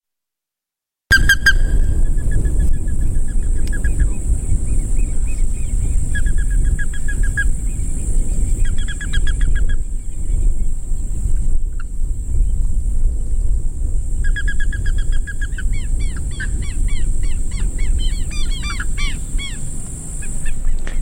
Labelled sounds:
Plumbeous Ibis (Theristicus caerulescens)
- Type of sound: call, flight call
- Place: Estrada do Balneário, PARNA Lagoa do Peixe, Mostardas, Rio Grande do Sul, Brazil
- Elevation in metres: 0
- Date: 2014-01-24 09:00
- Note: Upon first call the individual flew close to the microphone